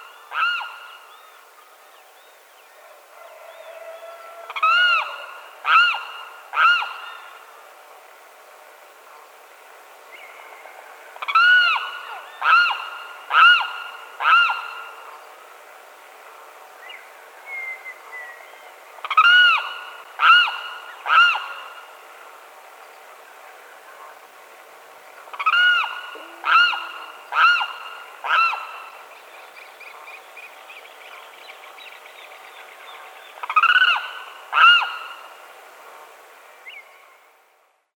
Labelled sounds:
Limpkin (Aramus guarauna)
- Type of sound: song